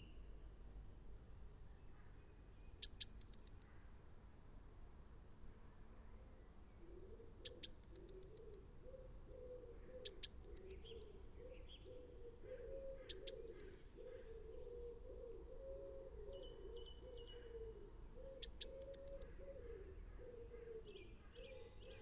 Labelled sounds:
Eurasian Blue Tit (Cyanistes caeruleus)
- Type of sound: song